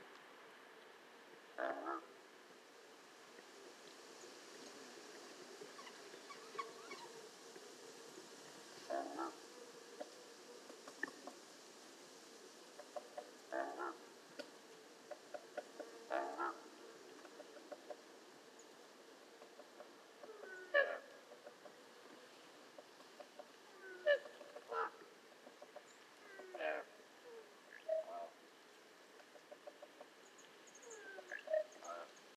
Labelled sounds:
Northern Raven (Corvus corax)
- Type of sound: call